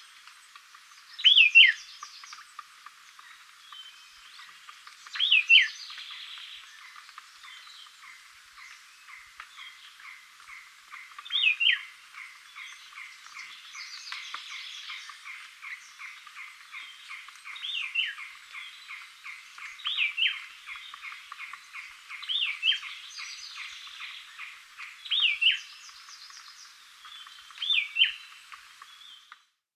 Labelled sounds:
Grey-breasted Wood Wren (Henicorhina leucophrys)